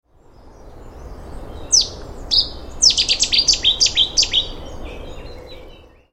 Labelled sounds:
Cetti's Warbler (Cettia cetti)
- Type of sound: song
- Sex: male
- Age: adult
- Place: Brañas de Laíño, Dodro, A Coruña, Galicia, Spain
- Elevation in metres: 0
- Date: 2021-03-23 08:30